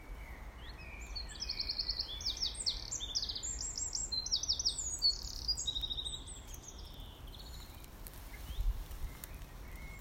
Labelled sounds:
Eurasian Wren (Troglodytes troglodytes)
- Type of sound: song
- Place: Mittelsachsen (near Freiberg), Chemnitz, Sachsen, Germany
- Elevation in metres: 460
- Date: 2020-04-20 17:00
- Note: One verse of an eurasian wren recorded near a small pond in the municipal woods of Freiberg (Saxony) next to a marshy, alder-covered part of the banks. The wren was roaming through the underbrush, could only rarely be heard and if so, then only one verse at a time